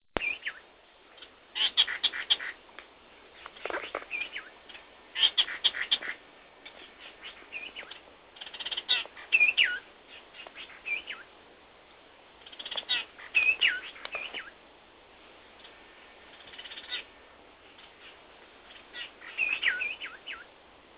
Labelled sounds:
Marsh Babbler (Pellorneum palustre)
- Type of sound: call
- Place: Dibru Saikhowa National Park, Assam, India
- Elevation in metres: 120
- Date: 2007-12-23 13:30
- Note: More than one bird in recording